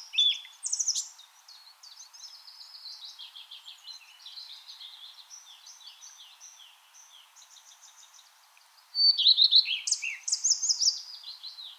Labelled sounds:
Common Redstart (Phoenicurus phoenicurus)